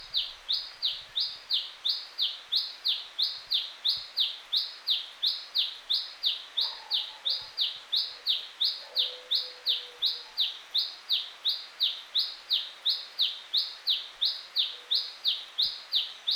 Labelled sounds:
Little Spiderhunter (Arachnothera longirostra)
- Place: Makki estate, Makkimala, India
- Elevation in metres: 800
- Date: 2022-11-19 13:30